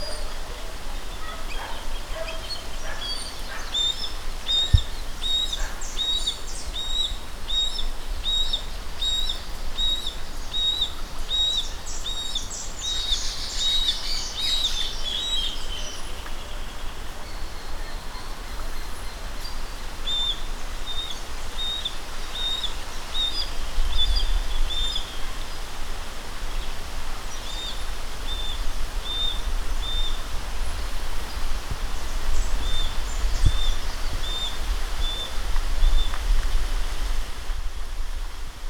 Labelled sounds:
Harris's Hawk (Parabuteo unicinctus)
- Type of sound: song
- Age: adult
- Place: Bosque de los Constituyentes, Rosario, Argentina
- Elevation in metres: 20
- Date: 2024-02-11 12:05
- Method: in the hand
- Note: Ejemplar adulto vocalizando a gran altura en postes de luz y volando en círculos. Su pichón (juvenil casi adulto) se encontraba cerca Adult vocalizing at high altitude on electric light poles and flying in circles. Its chick (juvenile) was nearby